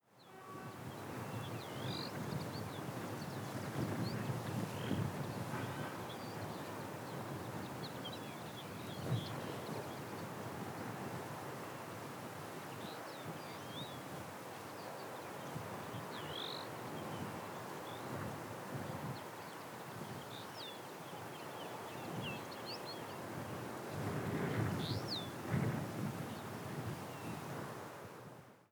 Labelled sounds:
Common Linnet (Linaria cannabina)
- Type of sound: song, subsong
- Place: Cabanas de Tavira (near Cabanas), Tavira, Faro, Portugal
- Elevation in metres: 0
- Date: 2019-12-06 10:54
- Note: Same sound as the recording XC510564. Recorder: Zoom H1n. Windscreen: Zoom WSU-1 Editing: Audacity (High-pass filter 1000Hz/6dB, sound normalized to -3dB)